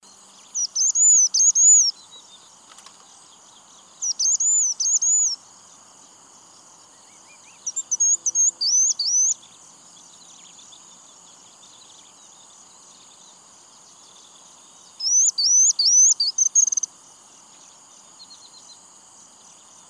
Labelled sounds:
Indochinese Bush Lark (Mirafra erythrocephala)
- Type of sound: song
- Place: Nong Khor Airfield (near Laem Chabang), Amphoe Si Racha, Chang Wat Chon Buri, Thailand
- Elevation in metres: 70
- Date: 2020-07-24 06:45